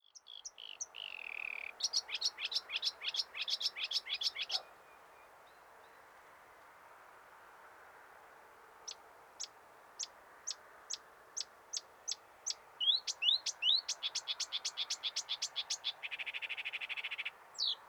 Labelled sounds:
Marsh Warbler (Acrocephalus palustris)
- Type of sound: song
- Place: Tychy, Tychy, śląskie, Poland
- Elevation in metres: 240
- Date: 2019-06-08 00:20
- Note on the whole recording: Fields and meadows, high pass filter 1600 Hz 6 dB, ZOOM H1n